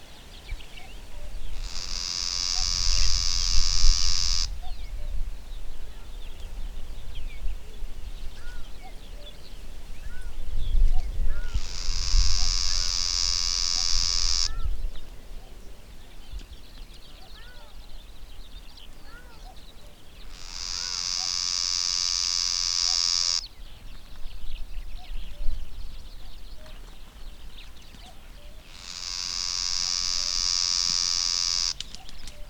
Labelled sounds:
Chinese Bush Warbler (Locustella tacsanowskia)
- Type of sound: song